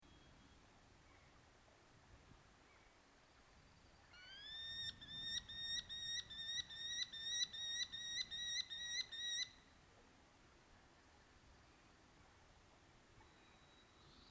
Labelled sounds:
Merlin (Falco columbarius)
- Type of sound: call
- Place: Beluga, Kenai Peninsula Borough, Alaska, United States
- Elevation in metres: 40
- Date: 2015-05-01 10:30
- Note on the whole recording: Natural vocalizations from a pair of birds at a nest. Recording not modified